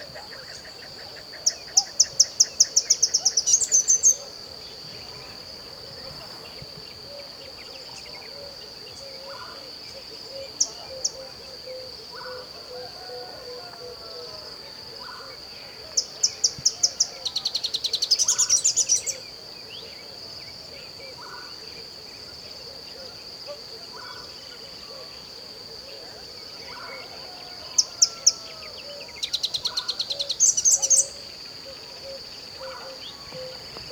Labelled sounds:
Beautiful Sunbird (Cinnyris pulchellus)
- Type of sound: call, song
- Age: adult
- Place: Gwassi South (near Magunga), Gwassi, Homa Bay County, Kenya
- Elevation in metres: 1200
- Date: 2023-06-02 07:00